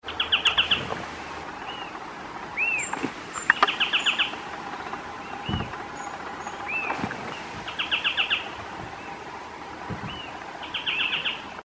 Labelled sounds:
Ochre-flanked Tapaculo (Eugralla paradoxa)
- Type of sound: song
- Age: adult
- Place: Panguipulli (near Tratraico), Valdivia, Los Ríos, Chile
- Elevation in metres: 220
- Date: 2020-08-03 08:00